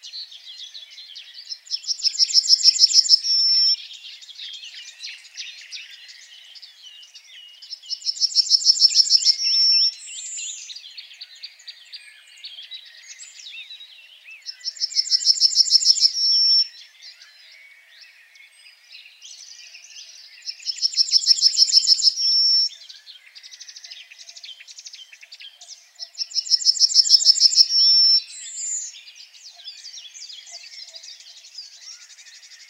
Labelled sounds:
Yellowhammer (Emberiza citrinella)
- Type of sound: song